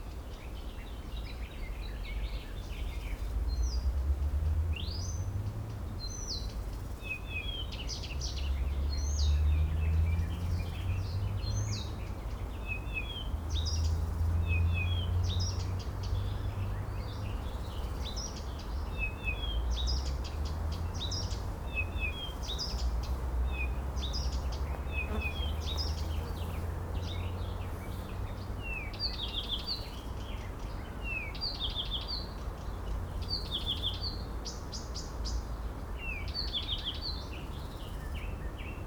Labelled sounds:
Blyth's Reed Warbler (Acrocephalus dumetorum)
- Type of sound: song